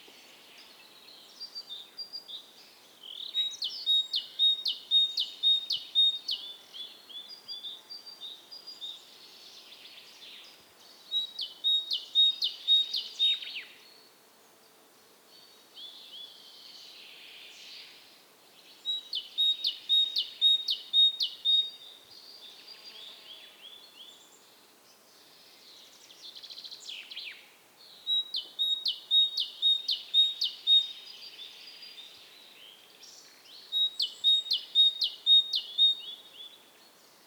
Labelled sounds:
Great Tit (Parus major)
- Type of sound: song